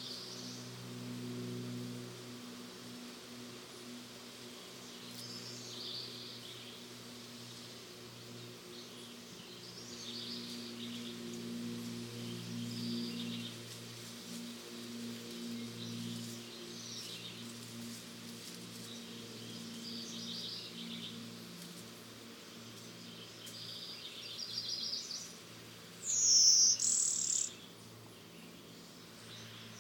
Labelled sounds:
Blue-winged Warbler (Vermivora cyanoptera)
- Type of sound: song